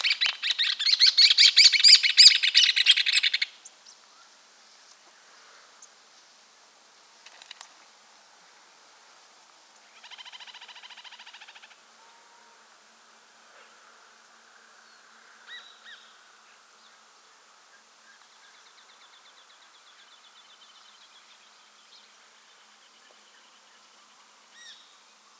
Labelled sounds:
Rufous Hornero (Furnarius rufus)
- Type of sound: song
- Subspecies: rufus
- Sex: male
- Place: Barra do Quaraí, Rio Grande do Sul, Brazil
- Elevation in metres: 50
- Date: 2023-07-27